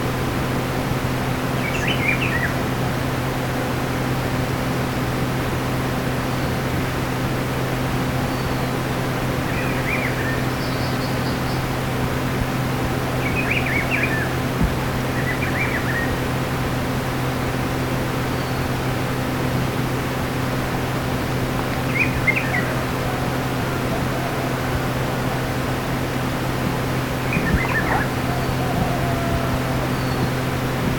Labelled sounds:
Rufous-browed Peppershrike (Cyclarhis gujanensis)
- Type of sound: Song
- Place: Mexico Quintana Roo, Coba Ruins, Mexico
- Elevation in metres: 20
- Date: 1989-02-23